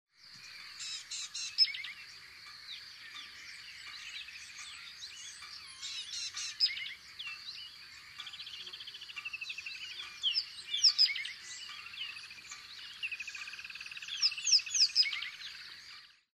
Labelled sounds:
Rattling Cisticola (Cisticola chiniana)
- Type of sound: song
- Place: Pretoriuskop area, Kruger National Park, Mpumalanga, South Africa
- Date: 2013-02-14 08:00